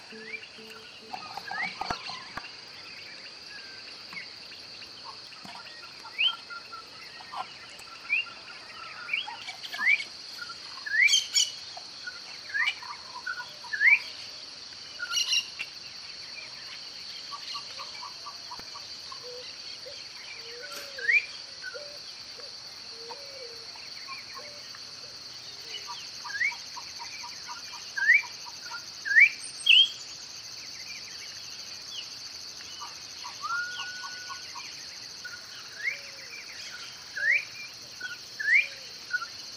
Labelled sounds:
Orange-backed Troupial (Icterus croconotus)
- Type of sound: song
- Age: adult
- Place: Piscicultura - Goiânia, Goiânia, Goiás, Brazil
- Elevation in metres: 700
- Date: 2020-10-22 5:43